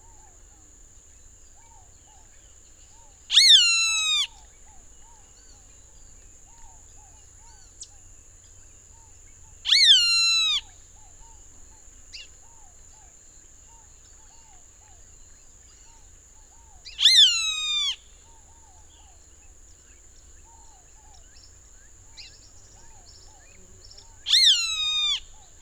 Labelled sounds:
Roadside Hawk (Rupornis magnirostris)
- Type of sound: song